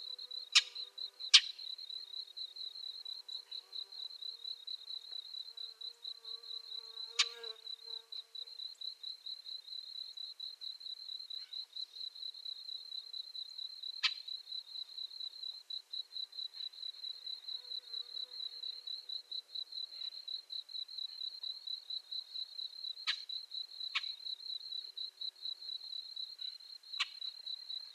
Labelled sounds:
Scott's Oriole (Icterus parisorum)